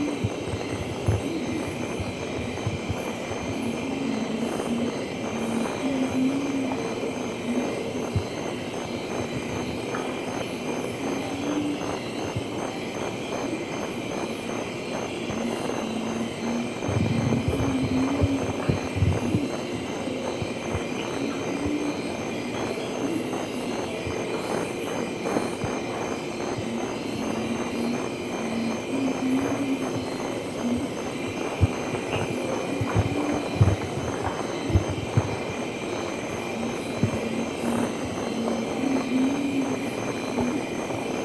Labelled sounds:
Nocturnal Curassow (Nothocrax urumutum)
- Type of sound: song